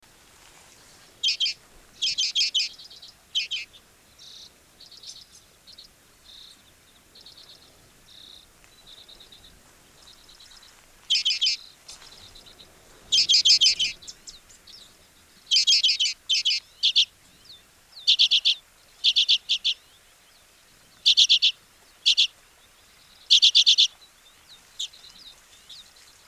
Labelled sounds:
Arctic Redpoll (Acanthis hornemanni)
- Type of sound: song
- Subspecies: exilipes
- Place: Safety Sound, Nome Census Area, Alaska, United States
- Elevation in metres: 0
- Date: 2013-05-24 14:10
- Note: group #6. Natural vocalizations; songs from a group of five or so birds flying over a large patch of willows not far off the ocean